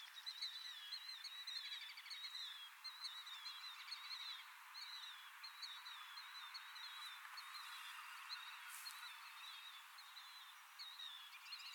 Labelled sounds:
Killdeer (Charadrius vociferus)
- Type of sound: call